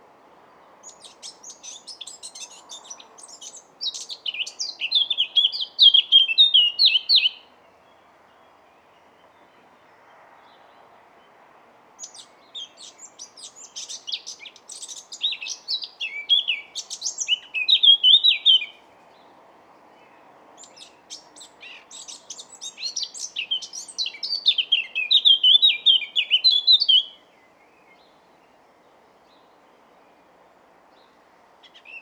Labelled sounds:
Eurasian Blackcap (Sylvia atricapilla)
- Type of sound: song